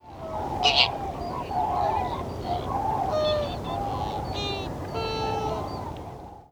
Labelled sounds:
Greater Flamingo (Phoenicopterus roseus)
- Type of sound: call
- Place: Yumurtalık Lagünleri Milli Parkı (Halep çamı ormanı), Adana, Turkey
- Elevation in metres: 0
- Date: 2020-12-14 10:20
- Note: High-pass filtered (200Hz, 6db). r-05 + wildtronics pro mini